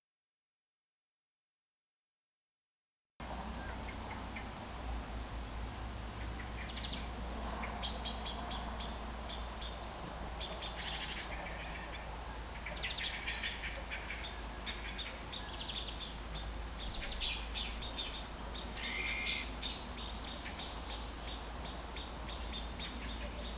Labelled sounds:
Common Blackbird (Turdus merula)
- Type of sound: alarm call
- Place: Santiago (near Tavira), Tavira, Faro, Portugal
- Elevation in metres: 10
- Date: 2018-09-16 19:14